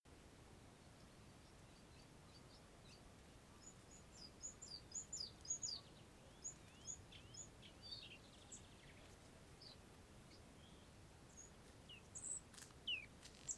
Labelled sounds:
Bluethroat (Luscinia svecica)
- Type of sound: song
- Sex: male
- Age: adult
- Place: Gmina Góra (near Radosław), górowski, Dolnośląskie, Poland
- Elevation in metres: 80
- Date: 2021-04-04 07:05
- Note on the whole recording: Large meadows complex in small river valley. Small reed bed along the gravel road with scattered willows. Bird singing on a small willow. Recorder Zoom H1N. No edit. The same bird as on XC 635823 and XC 635832